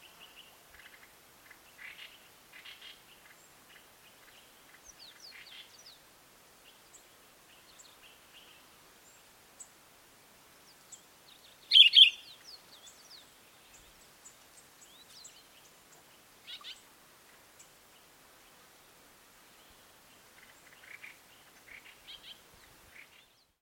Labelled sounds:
Yellow-throated Bush Sparrow (Gymnoris superciliaris)